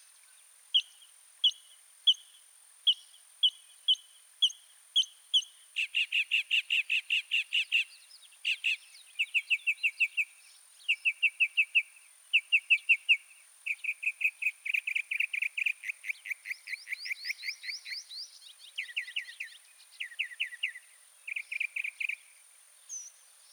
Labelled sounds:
Northern Mockingbird (Mimus polyglottos)
- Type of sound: song